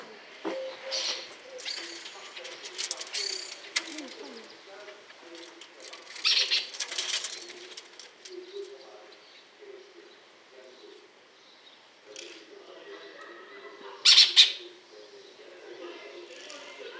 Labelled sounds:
Lesser Kestrel (Falco naumanni)
- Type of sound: call
- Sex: male
- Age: juvenile
- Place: Saint-Pons-de-Mauchiens, Hérault, Occitanie, France
- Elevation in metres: 90
- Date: 2017-07-02 09:00
- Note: Adult and young walking on a roof